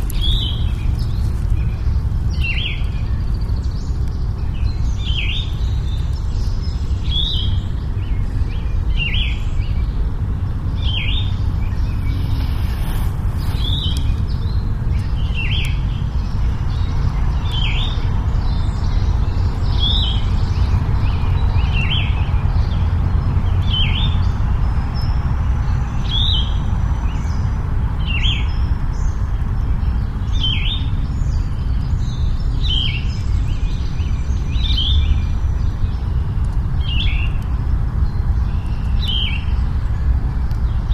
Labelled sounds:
Yellow-throated Vireo (Vireo flavifrons)
- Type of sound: song